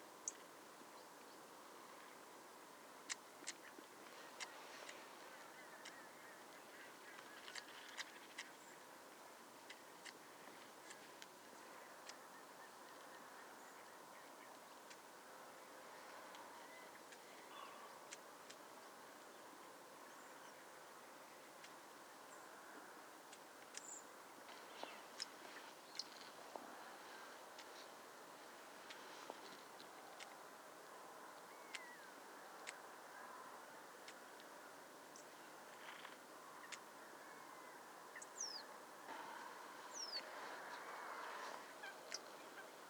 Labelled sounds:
European Robin (Erithacus rubecula)
- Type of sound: alarm call, call, odd sound, wing noise ?
- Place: Baie d'Authie, France
- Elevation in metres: 0
- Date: 2018-12-28 09:30